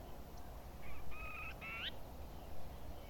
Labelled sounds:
Common Whitethroat (Curruca communis)
- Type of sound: call
- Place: Altmarkkreis Salzwedel (near Klötze), Sachsen-Anhalt, Germany
- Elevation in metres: 60
- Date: 2021-05-03 06:04
- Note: Olympus LS-P2 - recording not modified. In dense bushes